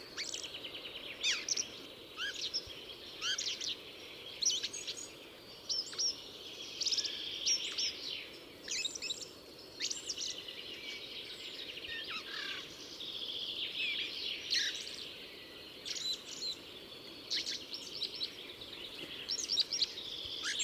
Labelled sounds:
Common Blackbird (Turdus merula)